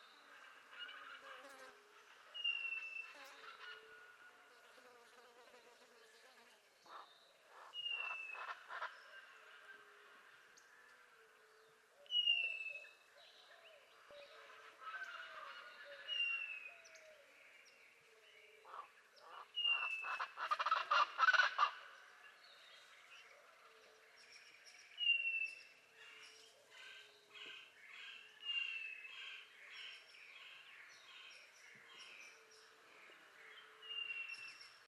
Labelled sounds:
Rufous-backed Thrush (Turdus rufopalliatus)
- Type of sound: call